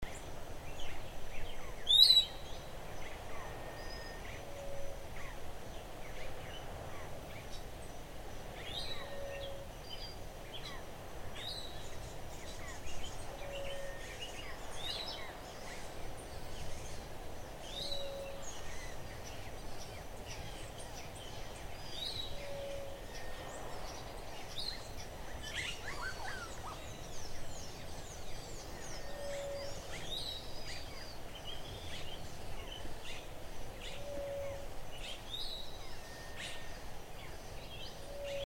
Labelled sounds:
Piratic Flycatcher (Legatus leucophaius)
- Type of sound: song
- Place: Galibi, Suriname
- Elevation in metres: 0
- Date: 2010-02-27 06:52